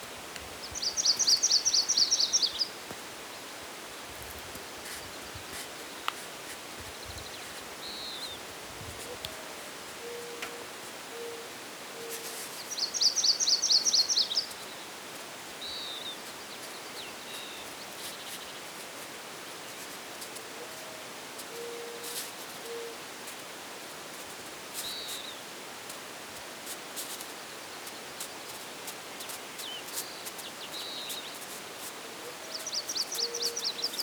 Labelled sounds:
Virginia's Warbler (Leiothlypis virginiae)
- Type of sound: song
- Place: Livermore, Larimer County, Colorado, United States
- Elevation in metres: 2200
- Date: 2020-06-07 07:40